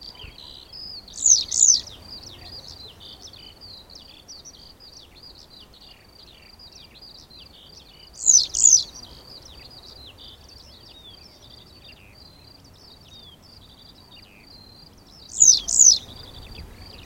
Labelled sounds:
Western Yellow Wagtail (Motacilla flava)
- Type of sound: song
- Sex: male
- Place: Gmina Czosnów (near Łomna), nowodworski, mazowieckie, Poland
- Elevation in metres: 70
- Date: 2016-07-12 16:30
- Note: farmlands in the valley of the Vistula